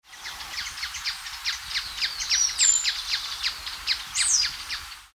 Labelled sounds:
White-throated Tyrannulet (Mecocerculus leucophrys)
- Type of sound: rushing chatter
- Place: Bogota, Quebrada la Vieja, Colombia
- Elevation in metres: 2800
- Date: 2002-12-12 08:00